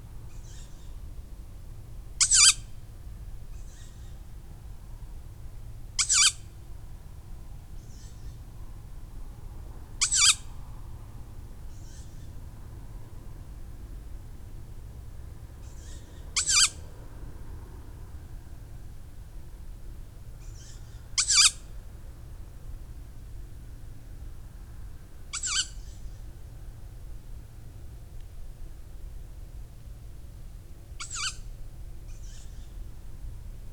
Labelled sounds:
Tawny Owl (Strix aluco)
- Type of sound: call